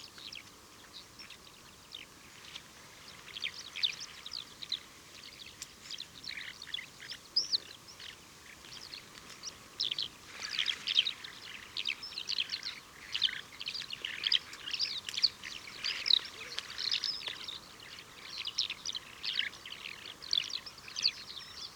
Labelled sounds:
Calandra Lark (Melanocorypha calandra)
- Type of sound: flight call